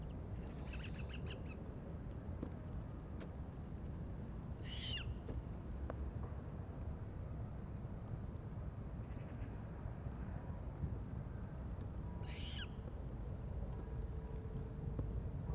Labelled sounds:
Western Marsh Harrier (Circus aeruginosus)
- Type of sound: call
- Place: Mykolaiv, Mykolaivs'kyi district, Lviv Oblast, Ukraine
- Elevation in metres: 280
- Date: 2023-04-18 14:30